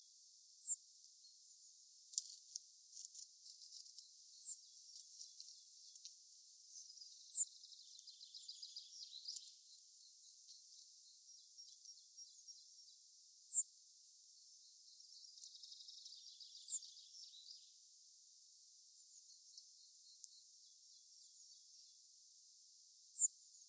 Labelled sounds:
Yellowhammer (Emberiza citrinella)
- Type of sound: call
- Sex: male
- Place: Målselv, Troms, Norway
- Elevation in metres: 10
- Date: 2017-04-29 08:00
- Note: Zoom H5 Telinga Pro-X stereo